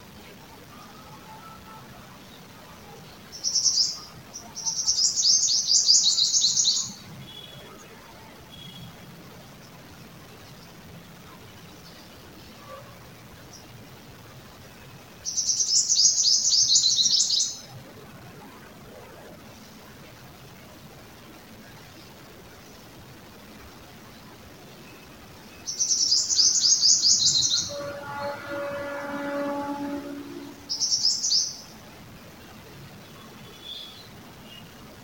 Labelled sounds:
Purple Sunbird (Cinnyris asiaticus)
- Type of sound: song
- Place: Jabalpur, Jabalpur, Madhya Pradesh, India
- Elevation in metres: 420
- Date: 2020-02-06 07:00